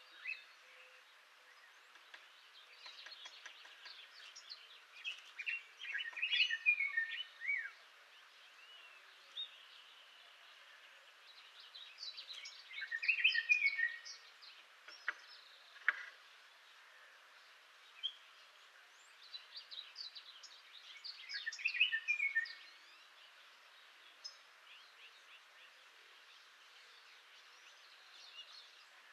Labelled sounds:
Scott's Oriole (Icterus parisorum)
- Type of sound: song